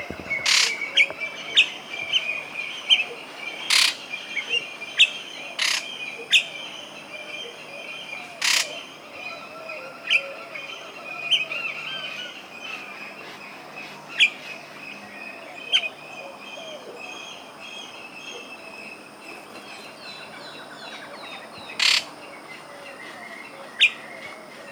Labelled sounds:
Streak-backed Oriole (Icterus pustulatus)
- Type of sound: call
- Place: Chomes, Provincia de Puntarenas, Costa Rica
- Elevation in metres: 0
- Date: 2024-02-16 07:30